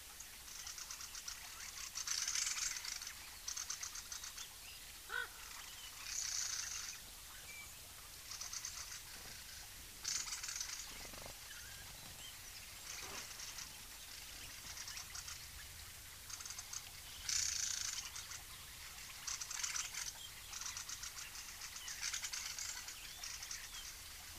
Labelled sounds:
Mistle Thrush (Turdus viscivorus)